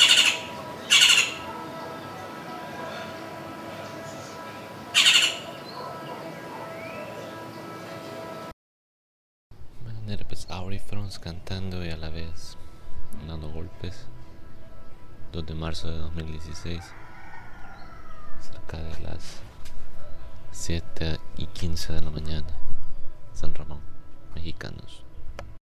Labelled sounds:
Velasquez's Woodpecker (Melanerpes santacruzi)